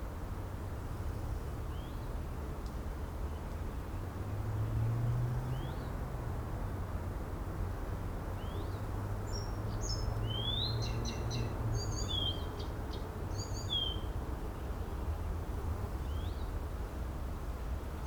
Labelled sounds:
Blyth's Reed Warbler (Acrocephalus dumetorum)
- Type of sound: song